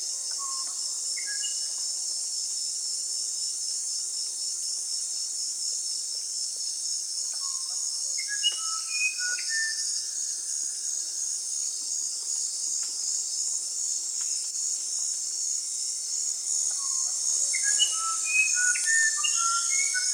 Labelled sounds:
Musician Wren (Cyphorhinus arada)
- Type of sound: song